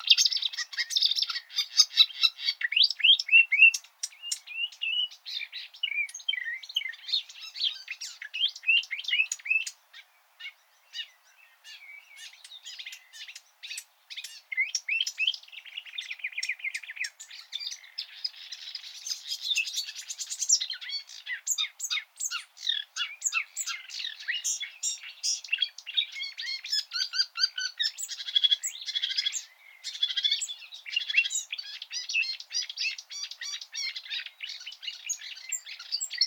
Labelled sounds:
Marsh Warbler (Acrocephalus palustris)
- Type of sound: song
- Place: Berlin, Berlin, Germany
- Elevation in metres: 60
- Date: 2017-06-05 08:00
- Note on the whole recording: two birds in song contest